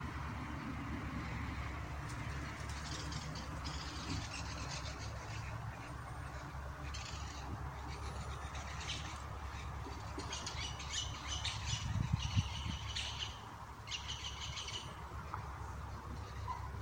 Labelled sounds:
Syrian Woodpecker (Dendrocopos syriacus)
- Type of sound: call
- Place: Strossmayer park (near Đakovo), Općina Đakovo, Osječko-baranjska županija, Croatia
- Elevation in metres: 110
- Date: 2020-09-21 12:00
- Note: Three birds chasing one another